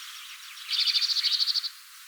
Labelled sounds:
Cirl Bunting (Emberiza cirlus)
- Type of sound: song
- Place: Budel, Cranendonck, Noord-Brabant, Netherlands
- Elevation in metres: 40
- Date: 2018-04-20 14:02